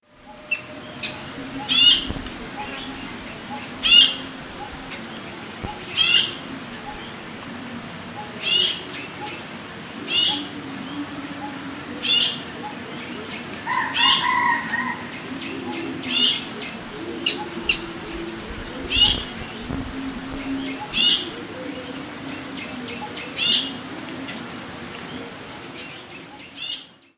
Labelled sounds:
Grey-eyed Bulbul (Iole propinqua)
- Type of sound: call
- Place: Thaton District, Mon State, Myanmar
- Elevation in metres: 190
- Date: 2018-03-24 11:00